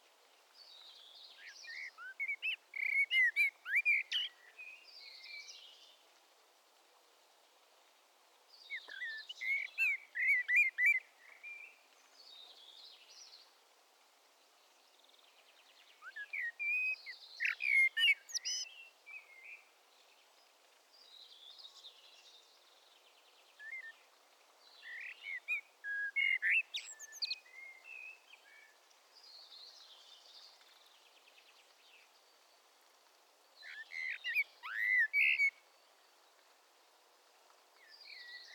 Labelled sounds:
Common Blackbird (Turdus merula)